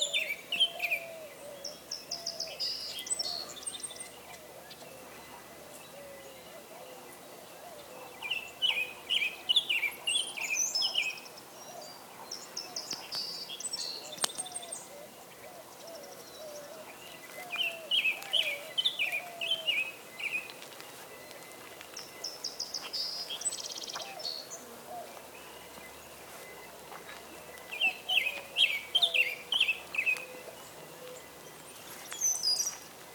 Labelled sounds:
Summer Tanager (Piranga rubra)
- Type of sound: song